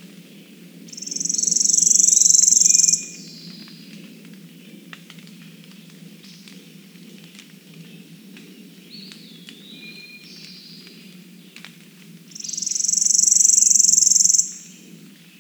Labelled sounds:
Worm-eating Warbler (Helmitheros vermivorum)
- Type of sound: song